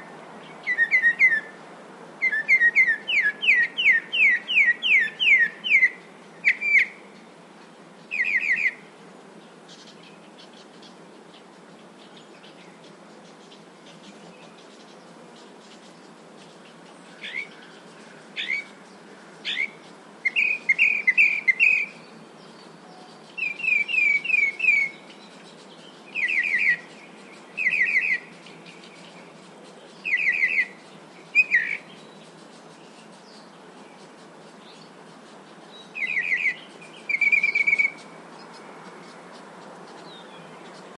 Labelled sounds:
Northern Mockingbird (Mimus polyglottos)
- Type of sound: song